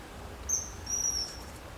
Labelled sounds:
Common Kingfisher (Alcedo atthis)
- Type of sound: call
- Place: Tombolo (near Roncà I), Provincia di Padova, Veneto, Italy
- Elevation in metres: 40
- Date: 2017-08-14 09:00
- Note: habitat: resurgence river